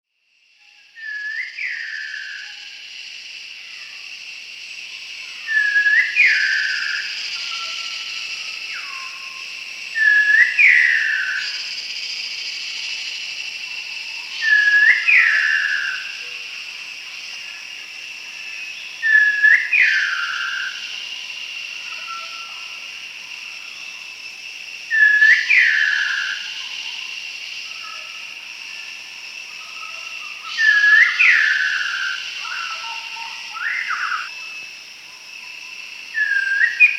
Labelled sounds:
Large Wren-Babbler (Turdinus macrodactylus)
- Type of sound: song
- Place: Taman Negara, Pahang, Malaysia